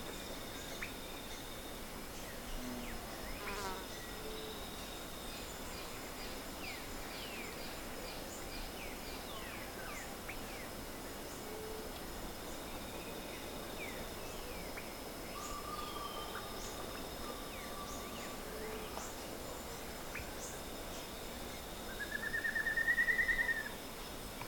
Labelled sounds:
Rusty-breasted Antpitta (Grallaricula ferrugineipectus)
- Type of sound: song